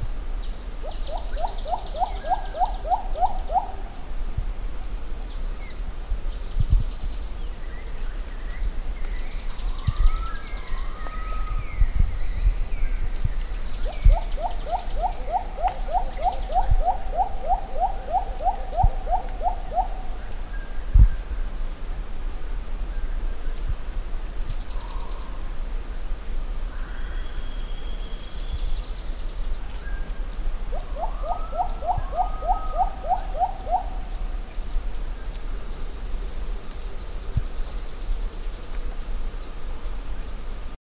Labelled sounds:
Amboyna Cuckoo-Dove (Macropygia amboinensis)
- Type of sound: song